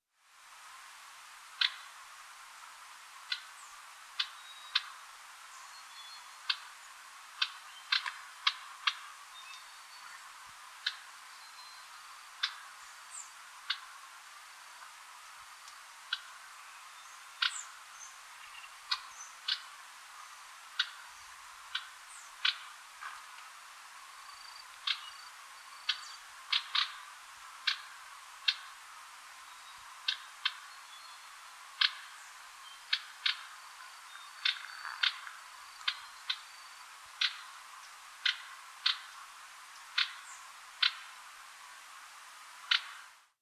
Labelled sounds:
Azara's Spinetail (Synallaxis azarae)
- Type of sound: call
- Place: Abra Patricia road, San Martín, Peru
- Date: 2008-01-04 13:45
- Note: ID certainty 100%. (Archiv. tape 526 side A track 53 seq. A)